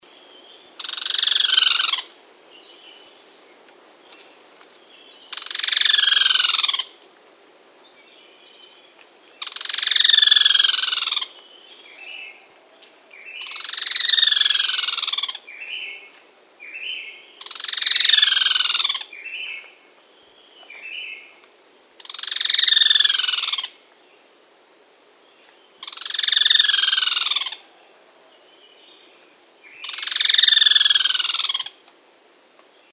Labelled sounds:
Striped Treehunter (Thripadectes holostictus)
- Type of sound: song
- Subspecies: holostictus
- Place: Cabañas San Isidro, Cosanga, Napo, Ecuador
- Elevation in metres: 2100
- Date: 2001-11-12 07:00